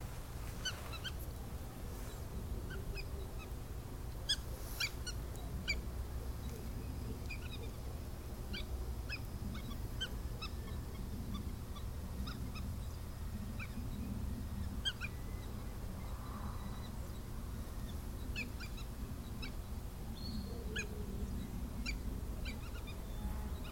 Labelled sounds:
Aplomado Falcon (Falco femoralis)
- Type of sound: call
- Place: Botucatu, São Paulo, Brazil
- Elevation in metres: 850
- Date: 2019-04-13 07:30